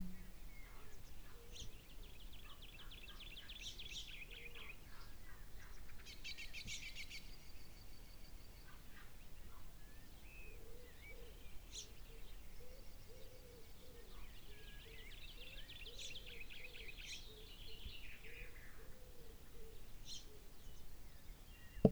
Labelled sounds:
Common Wood Pigeon (Columba palumbus)
- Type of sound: song
- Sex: male
- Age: adult
- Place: Pico Gaspar, Angra do Heroísmo, Azores, Portugal
- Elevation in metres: 550
- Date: 2023-06-19 20:38